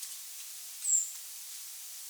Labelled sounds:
Redwing (Turdus iliacus)
- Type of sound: flight call, nocturnal flight call, short call
- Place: Hov, Uppsala, Uppsala län, Sweden
- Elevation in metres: 30
- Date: 2021-10-19 02:02